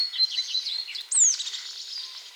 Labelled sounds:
European Crested Tit (Lophophanes cristatus)
- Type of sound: call, call like red-throated pipit
- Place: Forêt Domaniale des Trois Pignons (near Arbonne-la-Forêt), Seine-et-Marne, Île-de-France, France
- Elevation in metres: 70
- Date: 2019-06-01 06:00